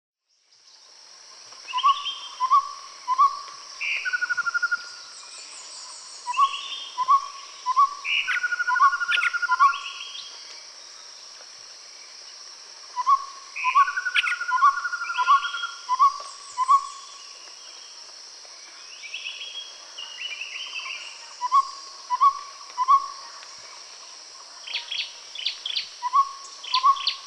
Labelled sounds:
Chestnut-rumped Babbler (Stachyris maculata)
- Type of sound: song
- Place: Deremakot forest reserve, Sabah, Borneo, Malaysia
- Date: 2017-02-09 07:00
- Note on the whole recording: Duet song